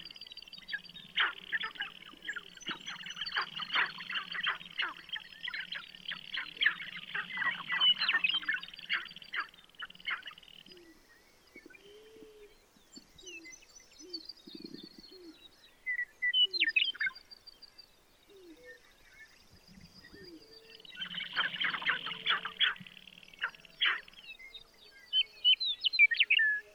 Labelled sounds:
Sharp-tailed Grouse (Tympanuchus phasianellus)
- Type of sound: lek display